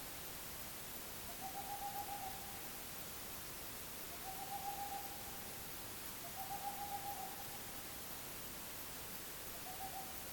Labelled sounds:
Boreal Owl (Aegolius funereus)
- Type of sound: song